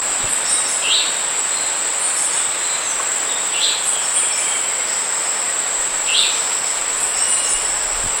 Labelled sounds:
Pied Water Tyrant (Fluvicola pica)
- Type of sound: call
- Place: La Poudrière, Cayenne, French Guiana
- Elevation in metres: 0
- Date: 2019-04-07 14:30